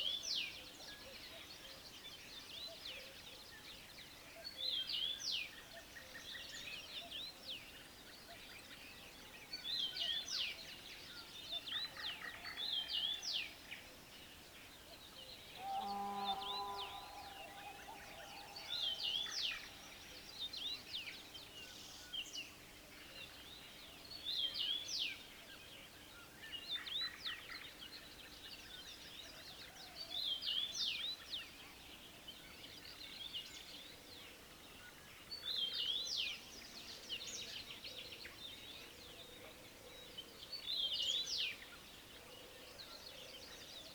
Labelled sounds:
Common Rosefinch (Carpodacus erythrinus)